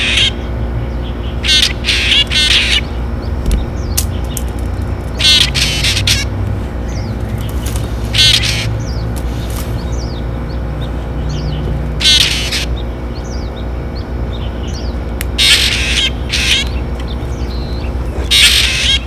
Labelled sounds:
Black Drongo (Dicrurus macrocercus)
- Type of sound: Call